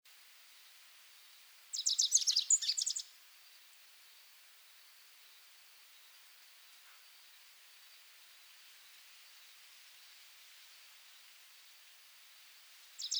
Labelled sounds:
Rufous-crowned Sparrow (Aimophila ruficeps)
- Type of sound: song
- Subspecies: scottii
- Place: Wood Canyon, Chiricahua Mountains, Cochise County, Arizona, United States
- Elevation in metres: 1400
- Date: 2010-07-24 07:54
- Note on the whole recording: Individual No 2, 2nd cut